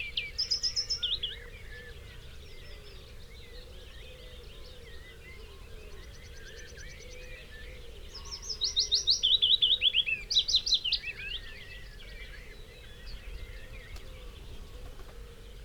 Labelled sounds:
Willow Warbler (Phylloscopus trochilus)
- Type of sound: song